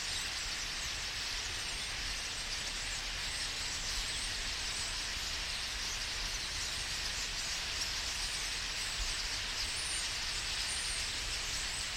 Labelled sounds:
Common Starling (Sturnus vulgaris)
- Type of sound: call